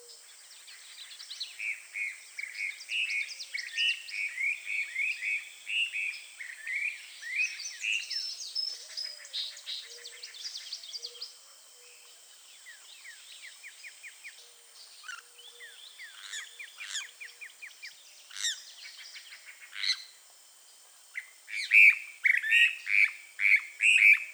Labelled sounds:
Brown-crested Flycatcher (Myiarchus tyrannulus)